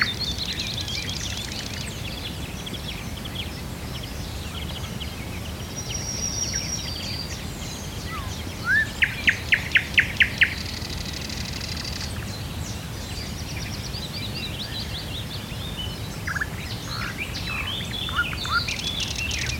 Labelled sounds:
Thrush Nightingale (Luscinia luscinia)
- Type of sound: song